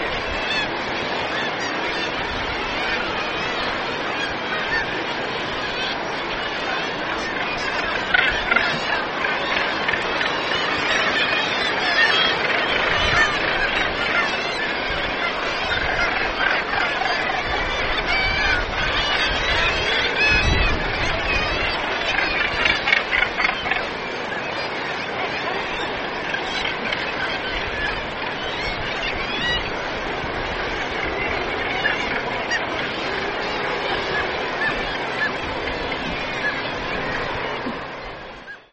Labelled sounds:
Black-legged Kittiwake (Rissa tridactyla)
- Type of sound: call